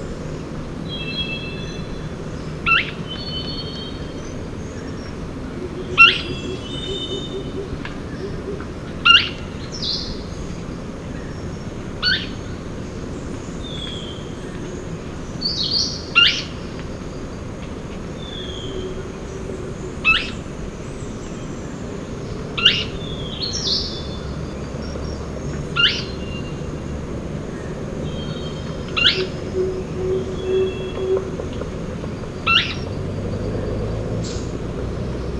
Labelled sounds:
El Oro Tapaculo (Scytalopus robbinsi)
- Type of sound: call
- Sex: female
- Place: El Oro: Reserva Buenaventura 9 km WNW Piñas, Ecuador
- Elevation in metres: 900
- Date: 1991-04-16 08:10
- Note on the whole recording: After pb of male song. Original tape XXVIIA 62-78